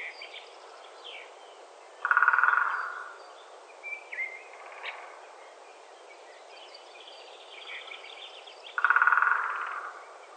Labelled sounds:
Great Spotted Woodpecker (Dendrocopos major)